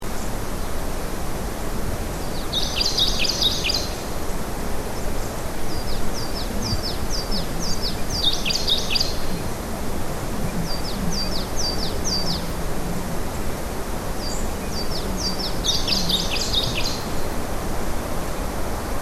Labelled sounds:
Blanford's Rosefinch (Agraphospiza rubescens)
- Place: Gazam Chu, Bhutan
- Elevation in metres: 3200
- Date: 2011-07-04 10:00